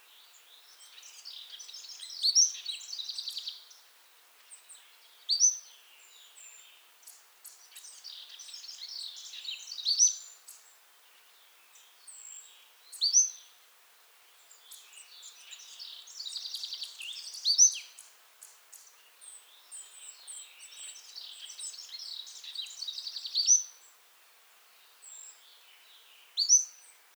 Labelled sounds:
Cordilleran Flycatcher (Empidonax occidentalis)